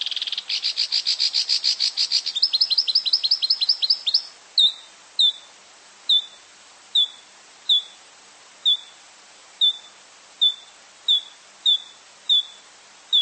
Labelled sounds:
Marsh Warbler (Acrocephalus palustris)
- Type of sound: song